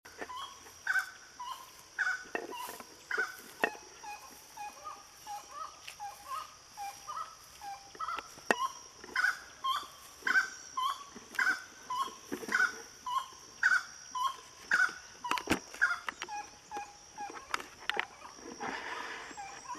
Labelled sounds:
Grey-cowled Wood Rail (Aramides cajaneus)
- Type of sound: song
- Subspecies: cajaneus
- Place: Libano, Tolima, Colombia
- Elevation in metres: 1640
- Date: 2013-12-10 17:30
- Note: recording was never modified, Subtropical wet forest habitat